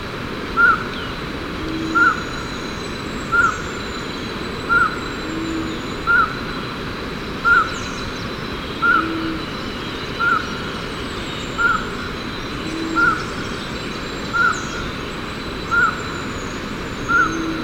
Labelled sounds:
Highland Tinamou (Nothocercus bonapartei)
- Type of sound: song